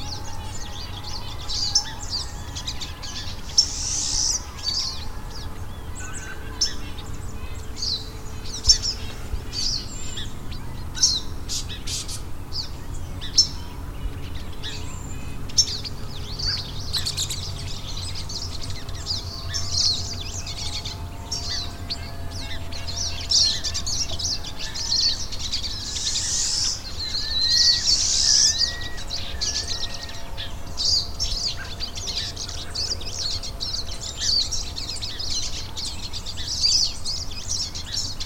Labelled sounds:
Pine Siskin (Spinus pinus)